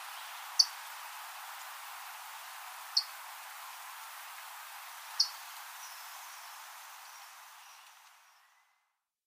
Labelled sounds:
Flavescent Warbler (Myiothlypis flaveola)
- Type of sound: call
- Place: Santana do Riacho, Minas Gerais, Brazil
- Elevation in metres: 900
- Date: 2016-09-27 16:30
- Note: same ind as XC336367